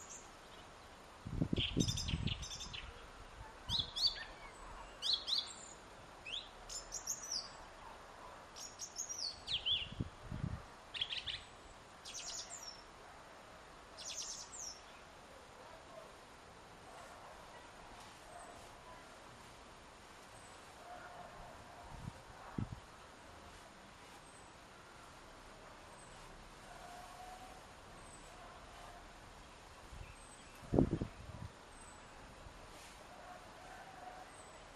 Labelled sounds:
Song Thrush (Turdus philomelos)
- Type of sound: song